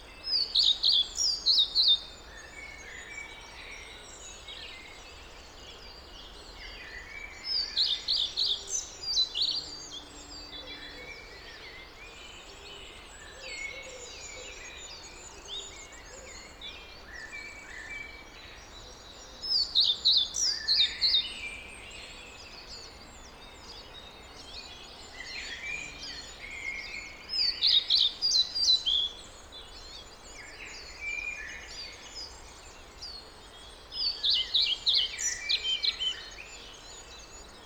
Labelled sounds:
European Pied Flycatcher (Ficedula hypoleuca)
- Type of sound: song